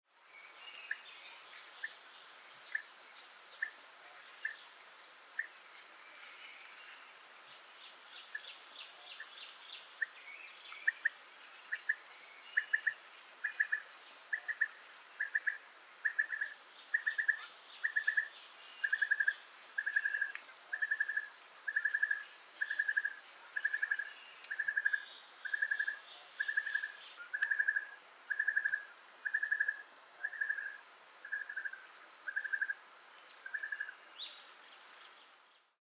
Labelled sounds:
Speckled Tinkerbird (Pogoniulus scolopaceus)
- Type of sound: song
- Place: Kirimia, Semuliki National Park, Bundibugyo, Western Region, Uganda
- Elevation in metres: 700
- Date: 2015-03-07 09:03